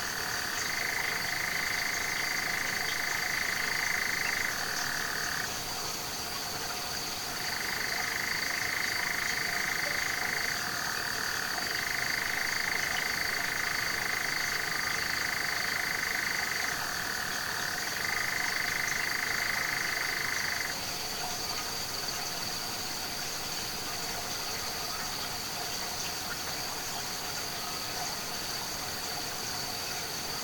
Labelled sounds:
European Nightjar (Caprimulgus europaeus)
- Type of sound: song